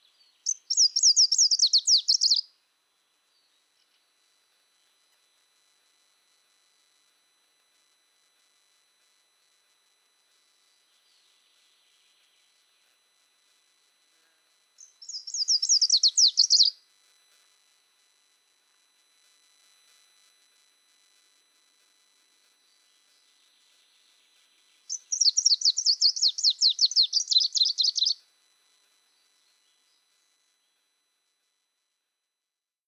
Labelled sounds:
Greenish Warbler (Phylloscopus trochiloides)
- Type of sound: song